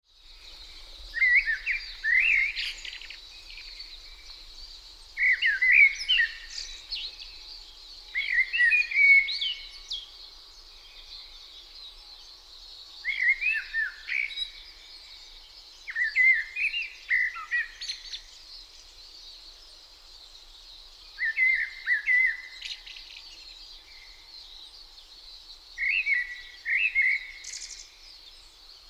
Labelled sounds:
Common Blackbird (Turdus merula)
- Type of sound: song
- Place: Gmina Lipowiec Kościelny, mławski, mazowieckie, Poland
- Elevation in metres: 170
- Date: 2017-03-10 06:00